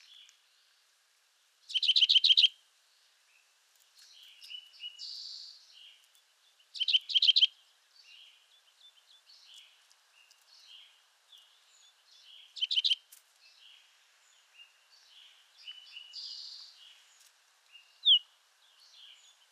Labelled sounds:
Olive Warbler (Peucedramus taeniatus)